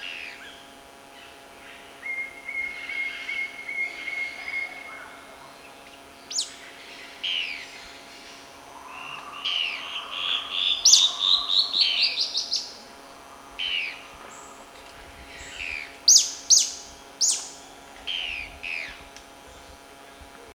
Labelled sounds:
Dusky-throated Antshrike (Thamnomanes ardesiacus)
- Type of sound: song